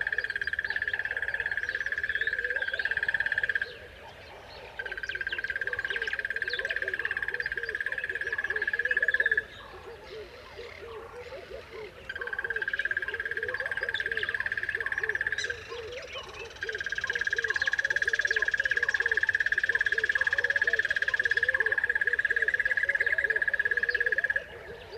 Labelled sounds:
Crested Barbet (Trachyphonus vaillantii)
- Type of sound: song